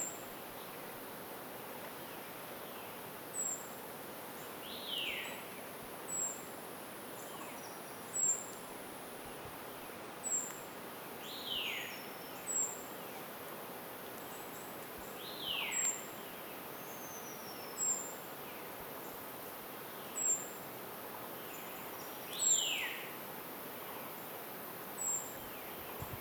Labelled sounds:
Snowy-browed Flycatcher (Ficedula hyperythra)